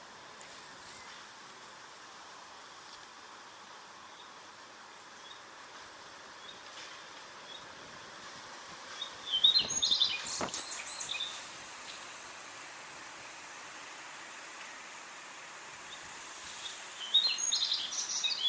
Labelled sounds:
Common Redstart (Phoenicurus phoenicurus)
- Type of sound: song